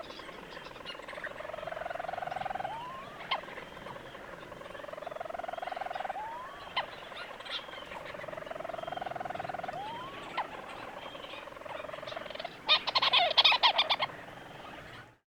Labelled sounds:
Leach's Storm Petrel (Hydrobates leucorhous)